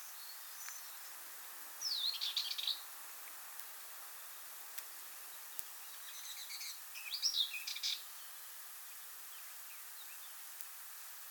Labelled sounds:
Sardinian Warbler (Curruca melanocephala)
- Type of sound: call, song
- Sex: male
- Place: Pinhal da Gelfa (near Vila Praia de Âncora), Caminha, Viana do Castelo, Portugal
- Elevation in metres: 10
- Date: 2022-04-23 12:17